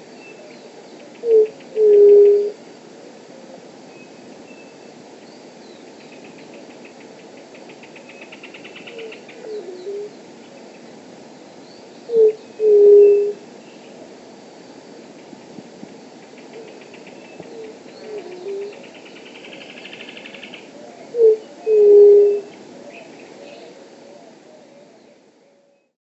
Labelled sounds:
White-tipped Dove (Leptotila verreauxi)
- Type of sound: song